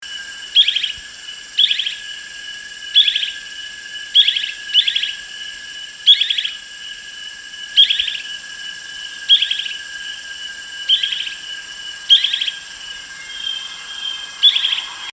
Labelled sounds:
Yellow-throated Flycatcher (Conopias parvus)
- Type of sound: call
- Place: Guyana Trail, Bolívar, Venezuela
- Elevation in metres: 170
- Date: 2009-03-25